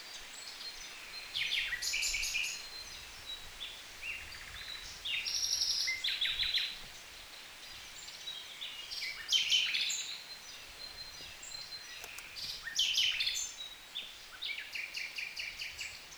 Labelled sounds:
Common Nightingale (Luscinia megarhynchos)
- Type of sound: song